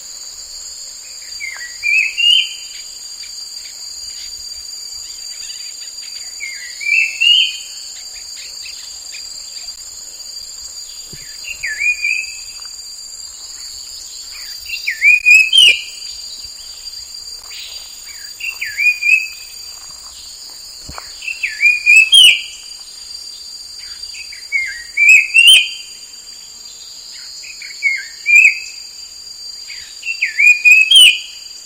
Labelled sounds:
White-chested Babbler (Pellorneum rostratum)
- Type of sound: song